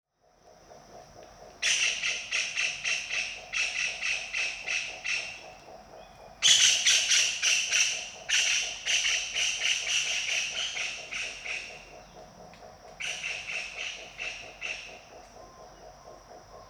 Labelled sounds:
White-throated Kingfisher (Halcyon smyrnensis)
- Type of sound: call
- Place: Bardiya National Park, Bardiya, Lumbini Province, Nepal
- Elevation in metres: 170
- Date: 2023-02-26 17:00